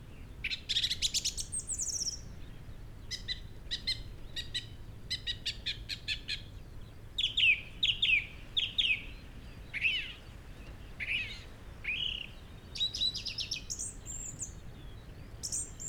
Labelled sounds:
Song Thrush (Turdus philomelos)
- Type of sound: song